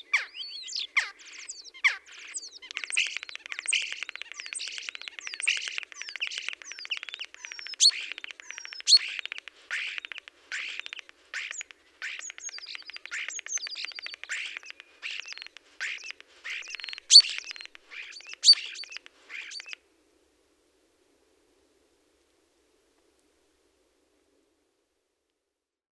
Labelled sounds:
Common Starling (Sturnus vulgaris)
- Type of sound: song